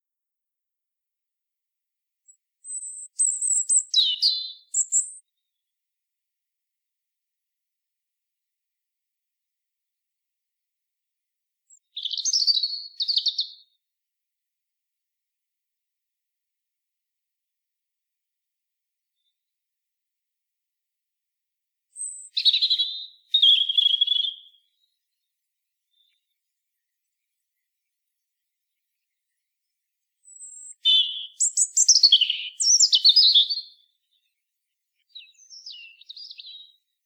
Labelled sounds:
European Robin (Erithacus rubecula)
- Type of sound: song
- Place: Essen-Werden, Ruhrgebiet, Nordrhein-Westfalen, Germany
- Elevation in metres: 100
- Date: 2016-02-27 05:33